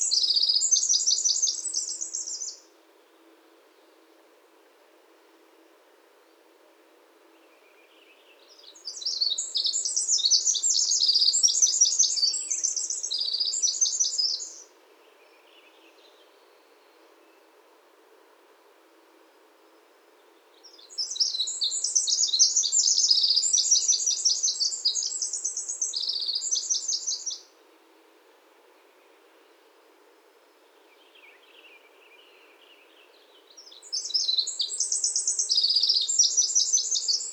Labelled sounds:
Pacific Wren (Troglodytes pacificus)
- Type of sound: song